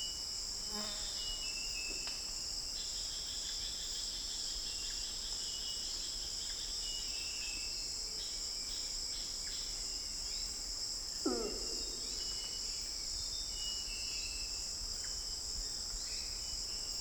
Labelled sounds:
Papuan Eagle (Harpyopsis novaeguineae)
- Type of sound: call